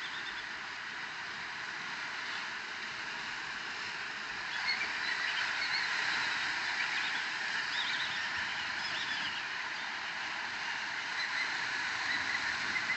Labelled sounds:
Barolo Shearwater (Puffinus baroli)